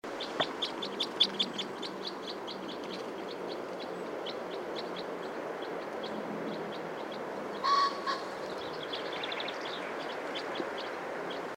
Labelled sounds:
Red Crossbill (Loxia curvirostra)
- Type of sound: call
- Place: Suffolk Coastal District (near Sutton), Suffolk, England, United Kingdom
- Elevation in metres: 20
- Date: 2017-05-04 16:30